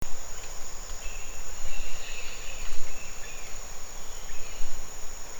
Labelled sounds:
White-bellied Parrot (Pionites leucogaster)
- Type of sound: call
- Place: Ramal Seringal Cachoeira, Xapuri, Acre, Brazil
- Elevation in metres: 260
- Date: 2013-06-23 09:00